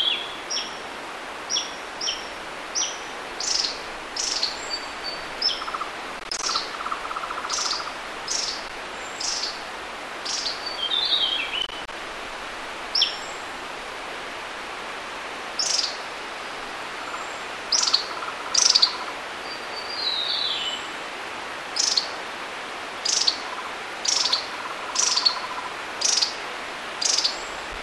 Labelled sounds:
Javan Tesia (Tesia superciliaris)